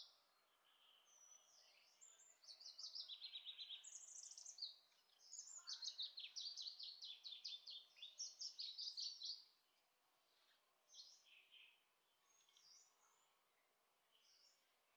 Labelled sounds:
Yellow-browed Warbler (Phylloscopus inornatus)
- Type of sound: song